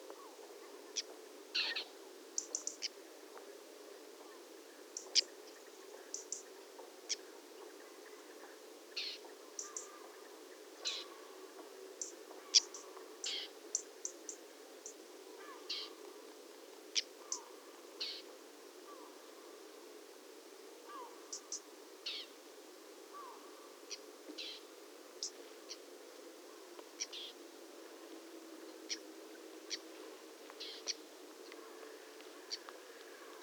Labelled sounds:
Marmora's Warbler (Curruca sarda)
- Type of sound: call
- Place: Calvi, Haute-Corse, Corse, France
- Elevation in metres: 60
- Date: 2021-02-25 10:00